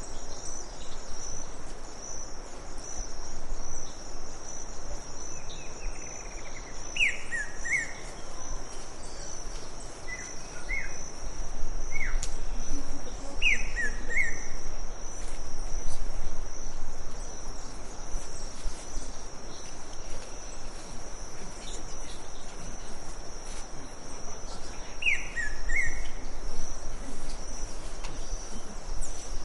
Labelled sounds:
Black-throated Grosbeak (Saltator fuliginosus)
- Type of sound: song